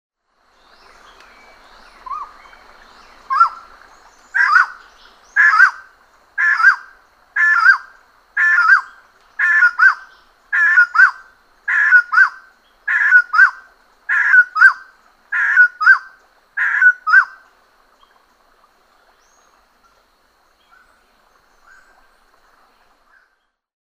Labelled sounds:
Buffy-crowned Wood Partridge (Dendrortyx leucophrys)
- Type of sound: song
- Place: Finca Rubel Chaim, Alta Verapaz, Guatemala
- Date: 2024-02-18 07:00